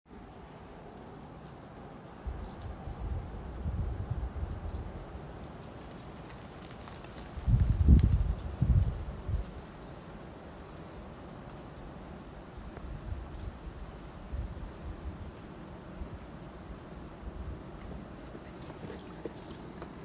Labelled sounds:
Kamchatka Leaf Warbler (Phylloscopus examinandus)
- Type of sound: call
- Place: Yehliu, Wanli District, New Taipei City, Taiwan
- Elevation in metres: 50
- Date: 2023-10-10 11:00